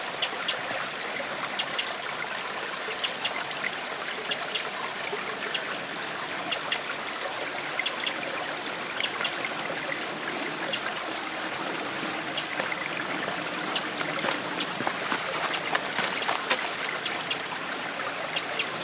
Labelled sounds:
Pacific Wren (Troglodytes pacificus)
- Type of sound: call
- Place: Big Santa Anita Canyon, San Gabriel Mountains, Los Angeles County, California, United States
- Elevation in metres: 600
- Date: 2017-12-03 08:36
- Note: Recorded at a distance of about 5 meters along a creek. The bird was moving in low vegetation and was initially heard calling spontaneously. Equipment: Sony PCM-M10 recorder and a Sennheiser MKE-400 microphone. Edits: trimmed at both ends